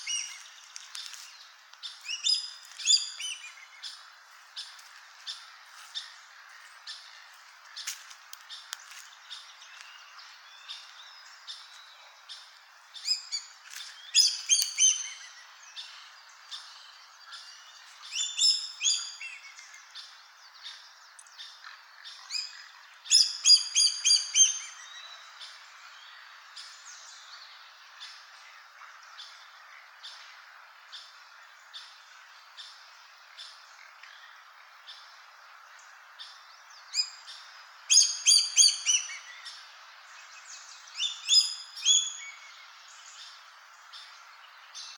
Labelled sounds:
Common Black Hawk (Buteogallus anthracinus)
- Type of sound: song